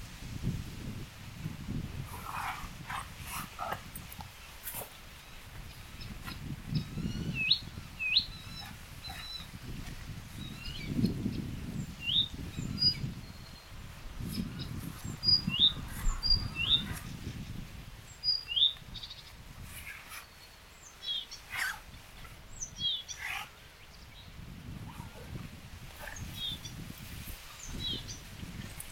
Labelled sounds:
Blyth's Reed Warbler (Acrocephalus dumetorum)